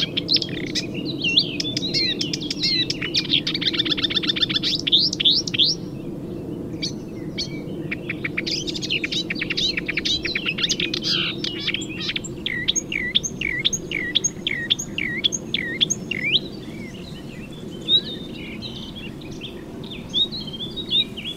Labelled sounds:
Marsh Warbler (Acrocephalus palustris)
- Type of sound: song